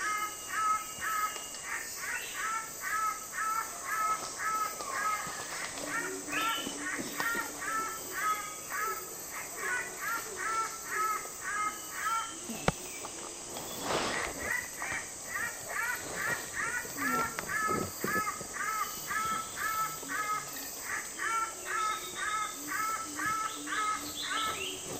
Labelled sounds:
King Bird-of-paradise (Cicinnurus regius)
- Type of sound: call